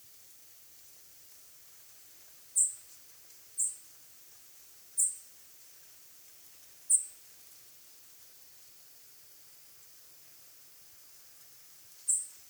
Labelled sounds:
Black-and-white Warbler (Mniotilta varia)
- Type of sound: call